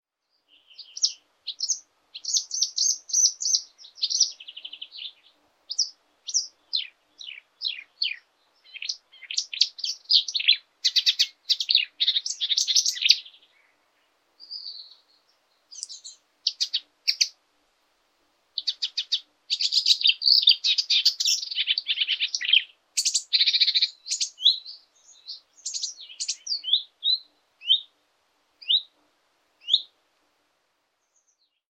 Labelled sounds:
Marsh Warbler (Acrocephalus palustris)
- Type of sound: song
- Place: Rönnskär Bird Observatory, Kirkkonummi, Uusimaa, Finland
- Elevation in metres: 10
- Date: 2019-06-18 08:40
- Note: "Noise reduction test"